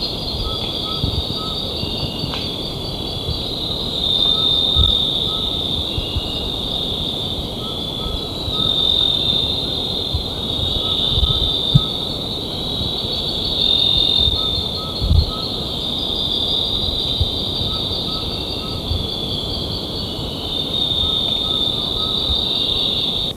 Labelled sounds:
Subtropical Pygmy Owl (Glaucidium parkeri)
- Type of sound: song